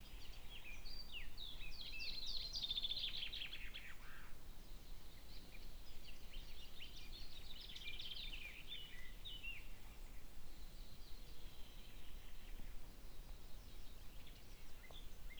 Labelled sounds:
Common Chaffinch (Fringilla coelebs)
- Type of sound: call, song
- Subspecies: moreletti
- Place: Poços (near Santo Antonio), São Roque do Pico, Azores, Portugal
- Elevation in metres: 120
- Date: 2023-04-18 08:43